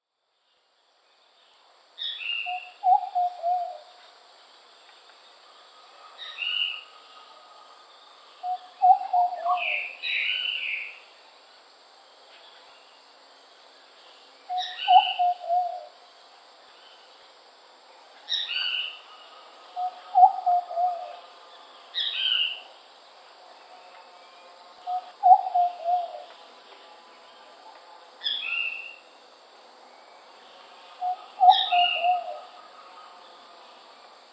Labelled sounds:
Short-billed Pigeon (Patagioenas nigrirostris)
- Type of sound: song
- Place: Teribe River, Charagre, Panama
- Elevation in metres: 30
- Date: 2023-12-12 10:14